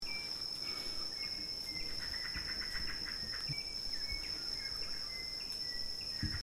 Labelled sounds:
Yellow Longbill (Macrosphenus flavicans)
- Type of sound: song
- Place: Mbam et Djerem National Park, WCS research station for Chimpanzee studies, main camp, Cameroon
- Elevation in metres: 750
- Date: 2019-03-04 09:00
- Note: Another cut of the male